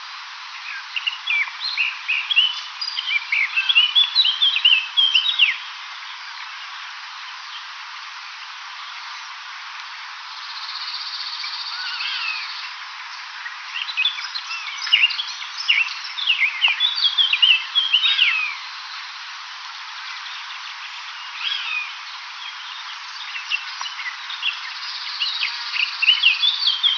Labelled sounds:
Eurasian Blackcap (Sylvia atricapilla)
- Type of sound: song
- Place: Baziège, Haute-Garonne, Midi-Pyrénées, France
- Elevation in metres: 200
- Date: 2013-07-14 08:30
- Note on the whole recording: Probably a warbler; I hesitate in particular betwen Sylvia communis and Sylvia atricapilla with a preference for Sylvia communis